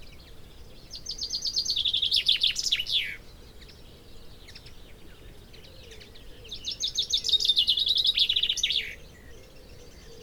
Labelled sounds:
Common Chaffinch (Fringilla coelebs)
- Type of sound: song